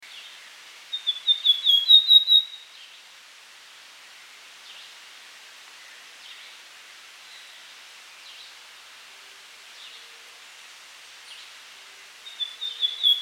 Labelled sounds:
Grey-and-gold Warbler (Myiothlypis fraseri)
- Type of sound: song
- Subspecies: ochraceicrista
- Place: Manglares Churute NR, Guayas, Ecuador
- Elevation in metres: 30
- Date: 2018-03-23